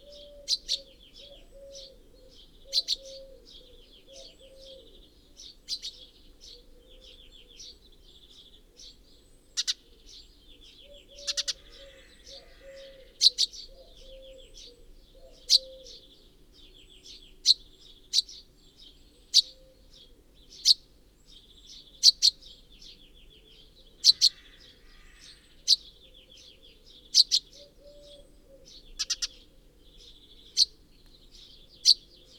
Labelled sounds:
Eurasian Tree Sparrow (Passer montanus)
- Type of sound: call